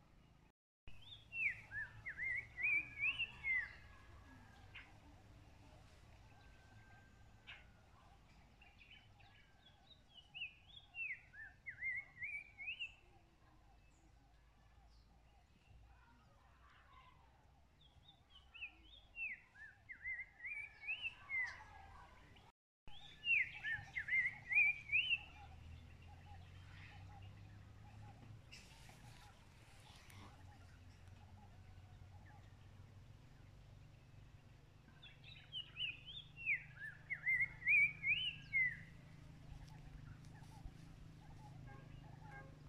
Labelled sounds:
Black-crowned Tchagra (Tchagra senegalus)
- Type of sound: song